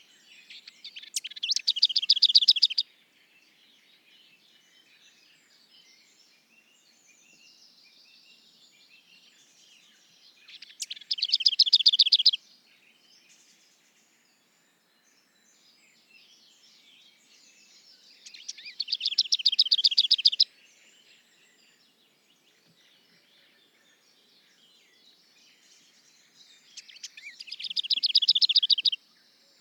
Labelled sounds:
Lesser Whitethroat (Curruca curruca)
- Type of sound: song
- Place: Lummelunda, Gotland, Sweden
- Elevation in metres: 0
- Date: 2015-05-28 05:36
- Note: Song from the top of a tree in the deciduous forest